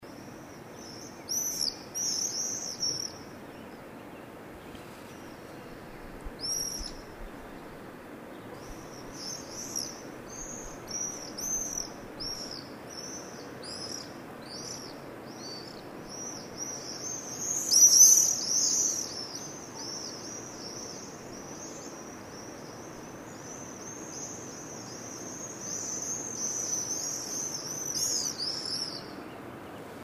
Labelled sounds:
Common Swift (Apus apus)
- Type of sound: call
- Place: Torla, Spain
- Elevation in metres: 1016
- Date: 2011-05-04 16:00